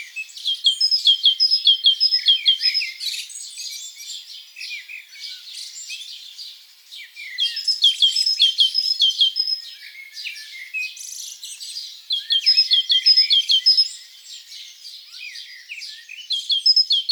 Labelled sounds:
Great Tit (Parus major)
- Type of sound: song